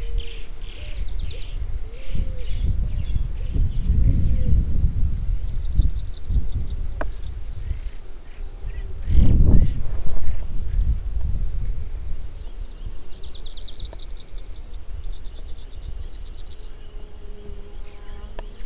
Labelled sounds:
Greater Yellow Finch (Sicalis auriventris)
- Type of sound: song